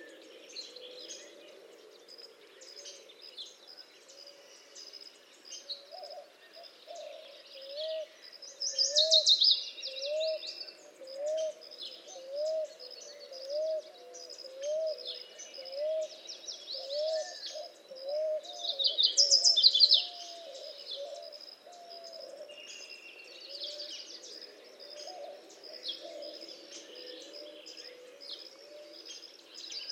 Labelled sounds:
Common Ground Dove (Columbina passerina)
- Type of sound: song